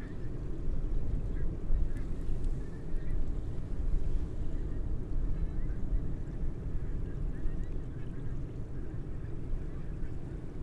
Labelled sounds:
Pink-footed Goose (Anser brachyrhynchus)